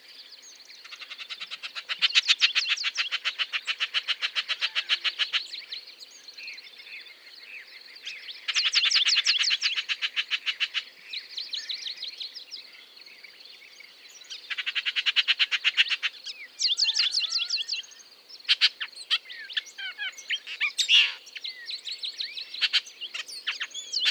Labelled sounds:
Bullock's Oriole (Icterus bullockii)